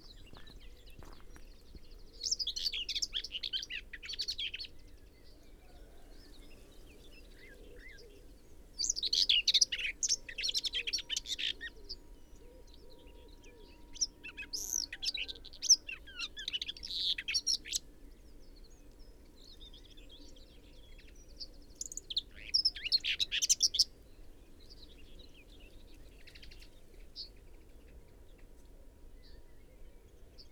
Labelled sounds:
Common Whitethroat (Curruca communis)
- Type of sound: song
- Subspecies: communis
- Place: Ryedale District (near Helperthorpe), North Yorkshire, England, United Kingdom
- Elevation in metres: 90
- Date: 2022-05-11 05:32